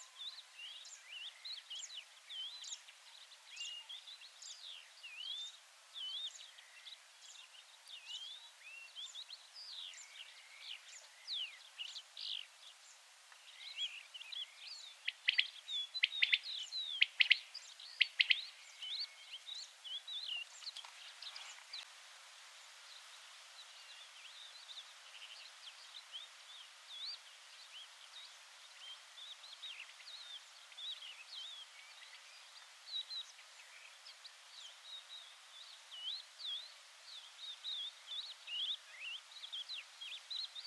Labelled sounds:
Common Quail (Coturnix coturnix)
- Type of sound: song